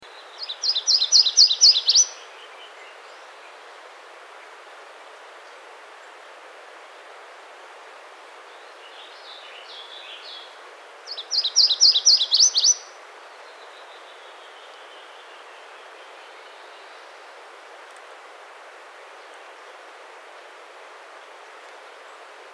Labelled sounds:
Virginia's Warbler (Leiothlypis virginiae)
- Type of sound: song
- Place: Phantom Canyon, Fremont County, Colorado, United States
- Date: 2007-04-28 07:35